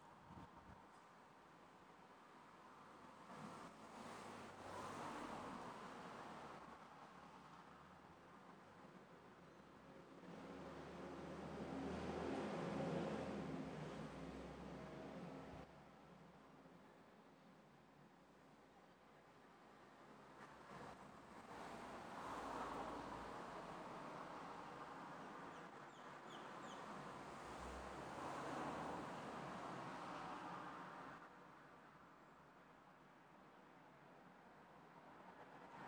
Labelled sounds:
Common Myna (Acridotheres tristis)
- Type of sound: song